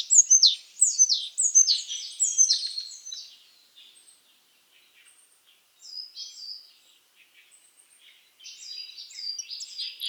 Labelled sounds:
Yellow-bellied Tit (Pardaliparus venustulus)
- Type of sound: song, subsong
- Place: Haiwan Forest Park, Fengxian, Shanghai, China
- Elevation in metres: 0
- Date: 2024-03-24 12:28